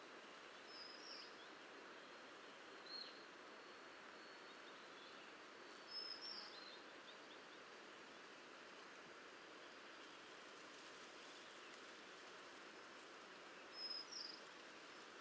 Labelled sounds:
Taiwan Fulvetta (Fulvetta formosana)
- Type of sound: call
- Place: Yakou, Taiwan
- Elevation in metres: 2900
- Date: 2021-03-19 12:00